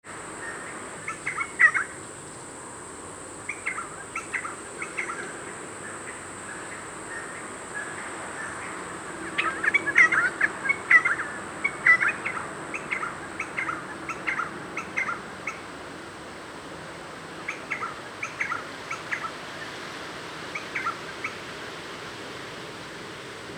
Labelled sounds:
Hornbill Friarbird (Philemon yorki)
- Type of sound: call
- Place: Mangrove Boardwalk, Cairns Qld, Australia
- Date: 2011-12-21 11:17